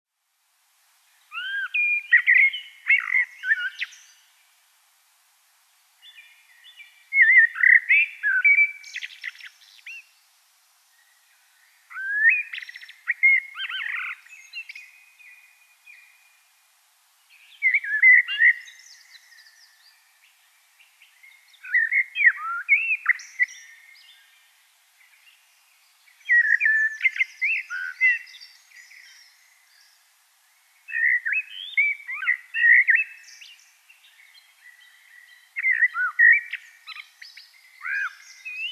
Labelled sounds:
Common Blackbird (Turdus merula)
- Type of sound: song
- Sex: male
- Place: Madonas novads, Vidzeme, Latvia
- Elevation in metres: 100
- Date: 2017-04-30 12:59
- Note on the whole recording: One of a series of longer recordings of probably the same individual. Recorded from Webcam Lesser spotted eagle (Mazais erglis) 2, Madonas novads, Vidzeme, Latvia